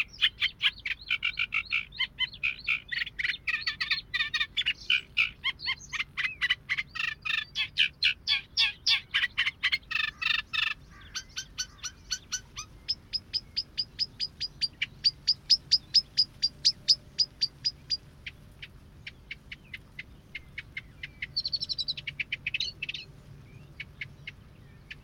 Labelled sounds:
Eurasian Reed Warbler (Acrocephalus scirpaceus)
- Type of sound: song